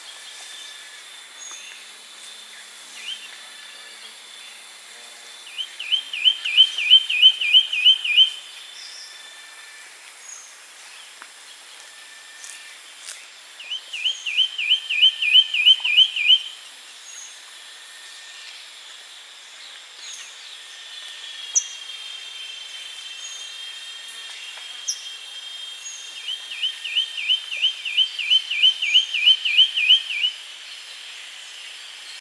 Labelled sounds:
Lemon-chested Greenlet (Hylophilus thoracicus)
- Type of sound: song